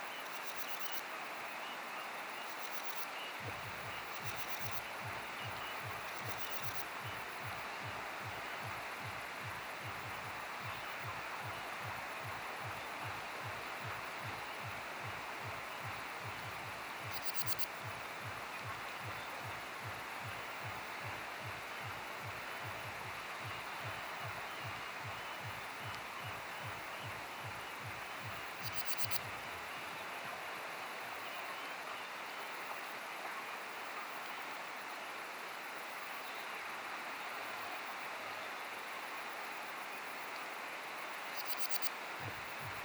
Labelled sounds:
Dunlin (Calidris alpina)